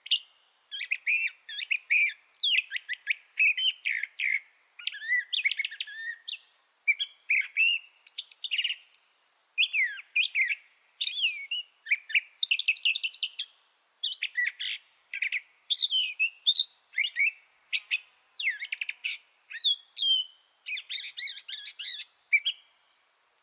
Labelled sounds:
Crissal Thrasher (Toxostoma crissale)
- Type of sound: song